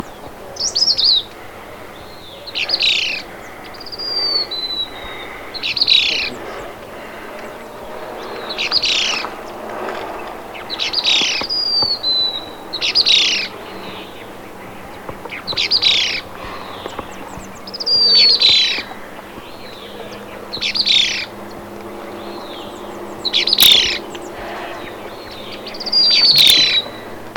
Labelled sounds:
Streaked Laughingthrush (Trochalopteron lineatum)
- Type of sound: song
- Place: Khare Village, Nepal
- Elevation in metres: 1800
- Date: 1999-03-14